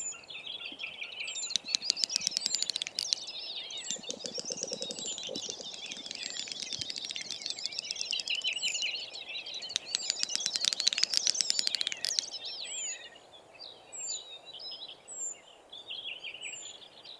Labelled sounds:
Great Snipe (Gallinago media)
- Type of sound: lekking display male